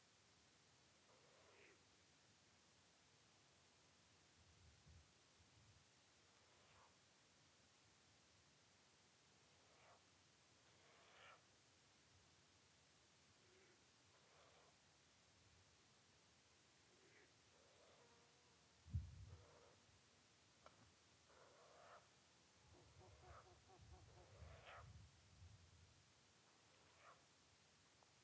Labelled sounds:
Dusky Grouse (Dendragapus obscurus)
- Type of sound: call